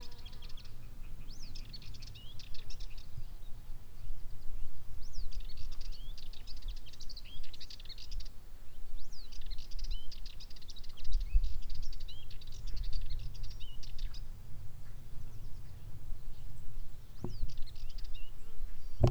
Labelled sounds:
Sardinian Warbler (Curruca melanocephala)
- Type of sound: call, song
- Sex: male
- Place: Herdade do Zambujal, Portugal
- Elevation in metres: 10
- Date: 2023-03-19 11:27